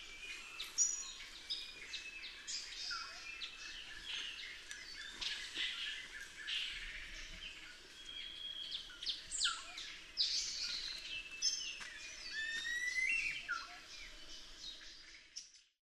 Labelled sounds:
Buff-spotted Woodpecker (Pardipicus nivosus)
- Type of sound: call